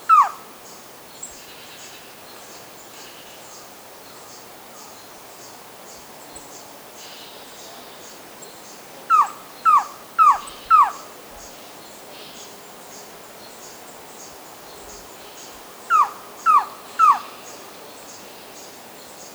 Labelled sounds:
Mountain Trogon (Trogon mexicanus)
- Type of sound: song